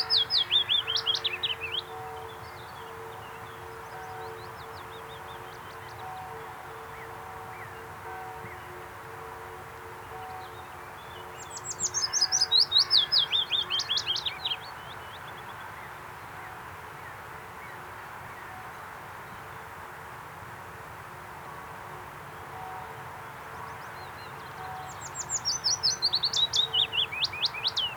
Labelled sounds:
Willow Warbler (Phylloscopus trochilus)
- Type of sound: song